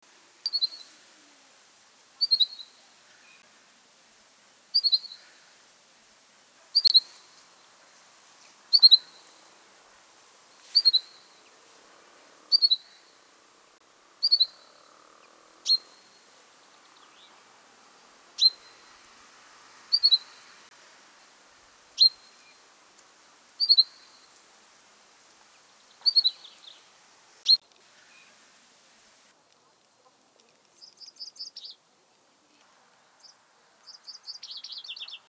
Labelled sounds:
Common Chaffinch (Fringilla coelebs)
- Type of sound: call, song, uncommon call
- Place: Emmetten, Nidwalden, Nidwalden, Switzerland
- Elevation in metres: 850
- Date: 2012-04-14 13:55